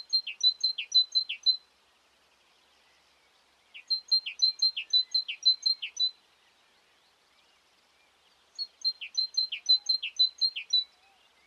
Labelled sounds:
Great Tit (Parus major)
- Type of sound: song